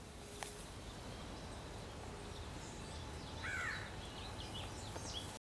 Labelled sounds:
Barred Antshrike (Thamnophilus doliatus)
- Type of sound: call
- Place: San Marcos, Santa Bárbara, Honduras
- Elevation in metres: 220
- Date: 2012-08-21 07:30